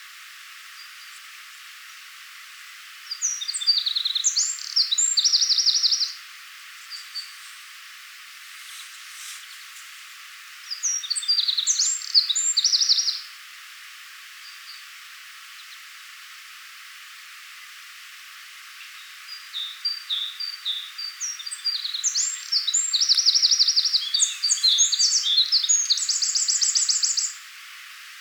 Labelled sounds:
Eurasian Wren (Troglodytes troglodytes)
- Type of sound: song